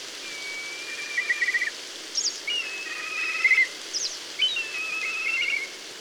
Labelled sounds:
Black Kite (Milvus migrans)
- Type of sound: advertising call
- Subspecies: lineatus
- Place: near Akku, Kazakhstan
- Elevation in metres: 170
- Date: 2011-05-13 05:44